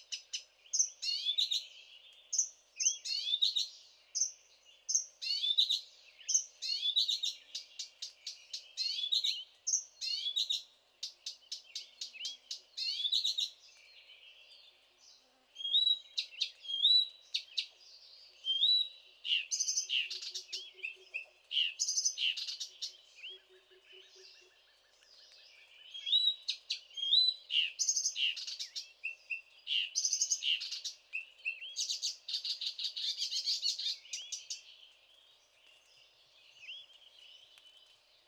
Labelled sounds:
Blyth's Reed Warbler (Acrocephalus dumetorum)
- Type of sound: song